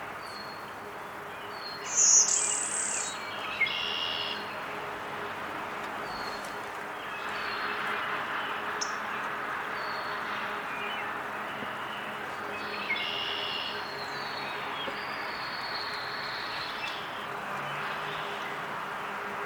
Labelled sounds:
Blue-winged Warbler (Vermivora cyanoptera)
- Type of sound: song
- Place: Irwin Prairie SNP, Ohio, United States
- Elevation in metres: 200
- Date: 2018-05-07 20:15
- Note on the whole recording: Natural vocalization from second growth trees